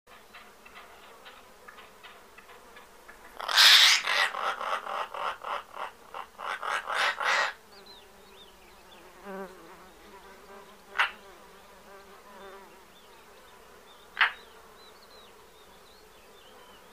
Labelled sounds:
European Roller (Coracias garrulus)
- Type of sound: call
- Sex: female, male
- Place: la lantejuela, sevilla, andalucía, Spain
- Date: 2016-04-07
- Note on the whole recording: En un cortijo avandonado. El lugar es un mosaico de barbechos, trigales y olivar de secano salpicado por algún arroyo y laguna